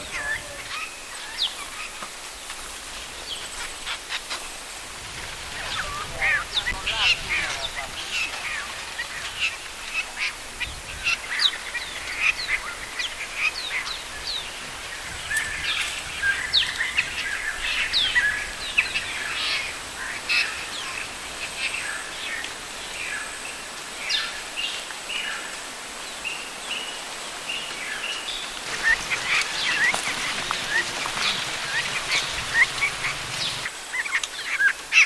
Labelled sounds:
Grey Friarbird (Philemon kisserensis)